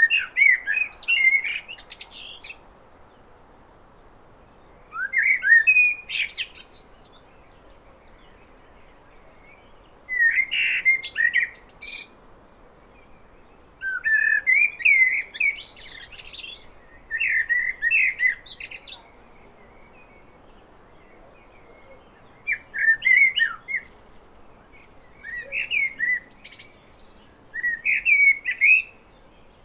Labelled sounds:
Common Blackbird (Turdus merula)
- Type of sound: song